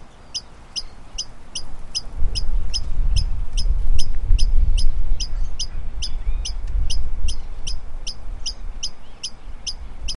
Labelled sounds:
Solitary Sandpiper (Tringa solitaria)
- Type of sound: call